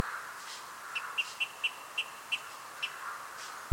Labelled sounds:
Water Rail (Rallus aquaticus)
- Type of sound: flight call
- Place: Maarn, Utrechtse Heuvelrug, Utrecht, Netherlands
- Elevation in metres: 10
- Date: 2018-05-31 01:00